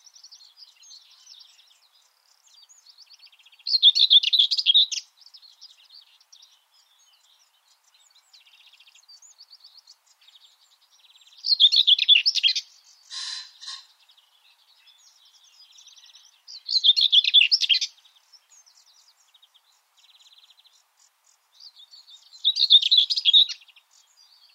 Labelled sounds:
Common Whitethroat (Curruca communis)
- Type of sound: song